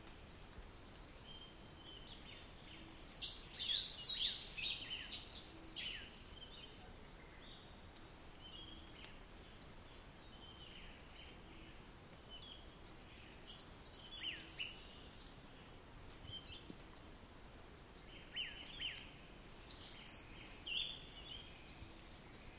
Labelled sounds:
Pale-eyed Thrush (Turdus leucops)
- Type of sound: song